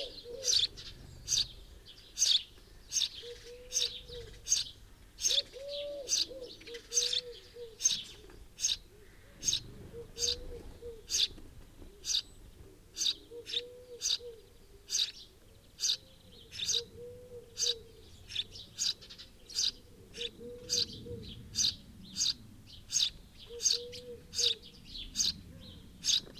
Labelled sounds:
Eurasian Tree Sparrow (Passer montanus)
- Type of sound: call